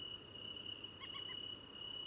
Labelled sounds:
Common Moorhen (Gallinula chloropus)
- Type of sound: nocturnal flight call
- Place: Saint-Junien, Haute-Vienne, Nouvelle-Aquitaine, France
- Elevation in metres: 220
- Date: 2021-09-13 22:26